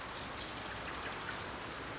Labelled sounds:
Sardinian Warbler (Curruca melanocephala)
- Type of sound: call
- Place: Santiago (near Tavira), Tavira, Faro, Portugal
- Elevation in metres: 10
- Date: 2019-10-02 09:31